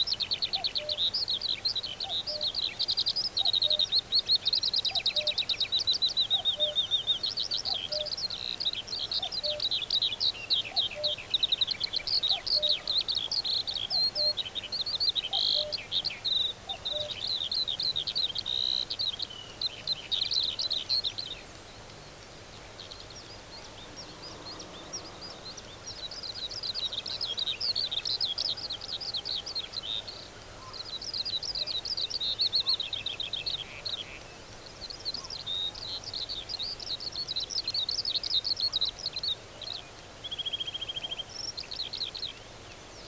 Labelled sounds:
Eurasian Skylark (Alauda arvensis)